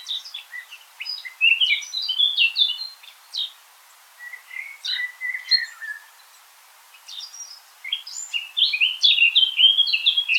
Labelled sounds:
Eurasian Blackcap (Sylvia atricapilla)
- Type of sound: song